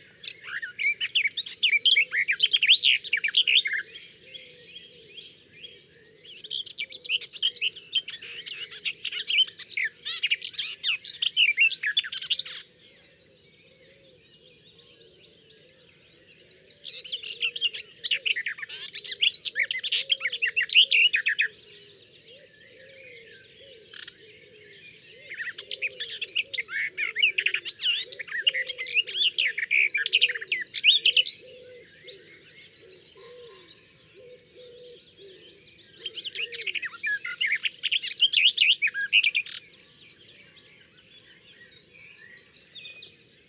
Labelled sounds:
Garden Warbler (Sylvia borin)
- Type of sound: song